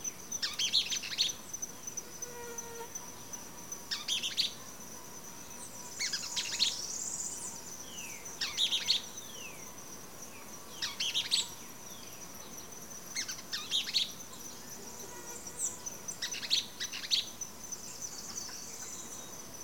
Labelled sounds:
Mouse-colored Tyrannulet (Phaeomyias murina)
- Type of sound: song